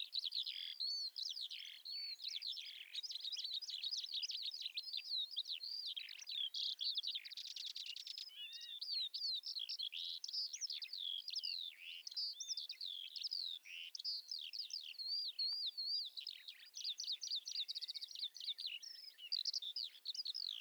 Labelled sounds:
Eurasian Skylark (Alauda arvensis)
- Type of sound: song